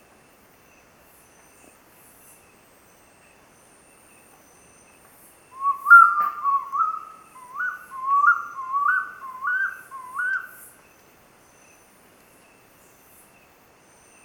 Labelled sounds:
Oriental Bay Owl (Phodilus badius)
- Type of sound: song